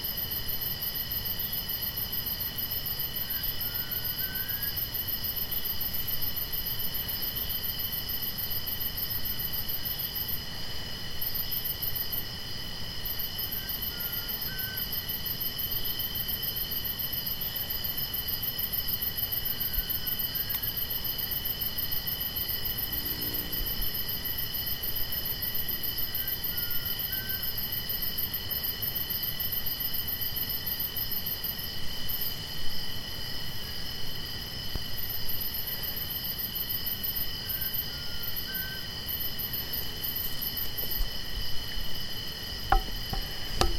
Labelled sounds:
Chestnut-crowned Antpitta (Grallaria ruficapilla)
- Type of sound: song